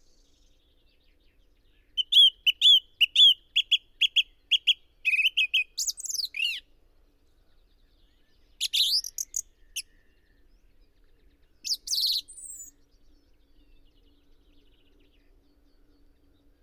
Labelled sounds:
Song Thrush (Turdus philomelos)
- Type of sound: song